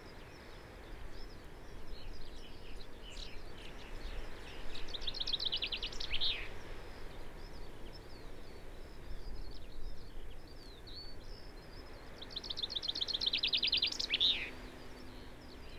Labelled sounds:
Common Whitethroat (Curruca communis)
- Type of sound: song